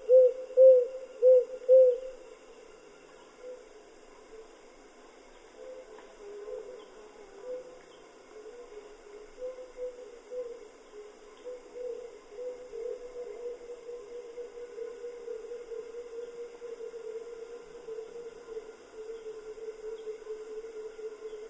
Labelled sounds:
Narina Trogon (Apaloderma narina)